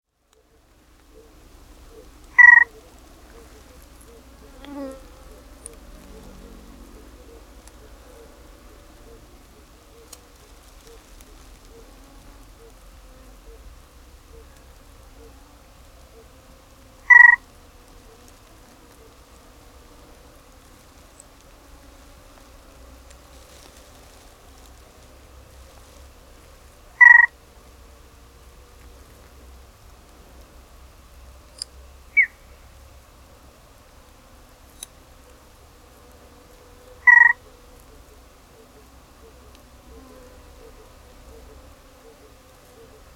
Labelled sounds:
Swinhoe's Rail (Coturnicops exquisitus)
- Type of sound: song
- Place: Muraviovka Park, Russian Federation
- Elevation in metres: 120
- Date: 2016-06-27 23:30